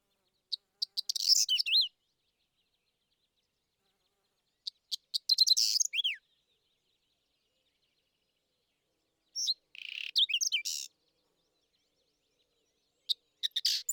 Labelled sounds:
Whinchat (Saxicola rubetra)